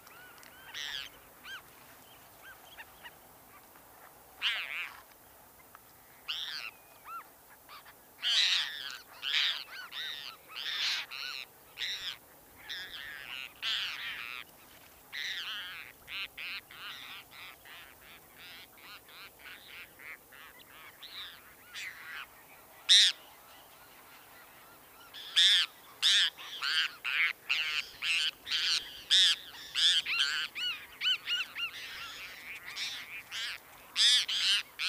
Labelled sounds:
Bonaparte's Gull (Chroicocephalus philadelphia)
- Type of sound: flight call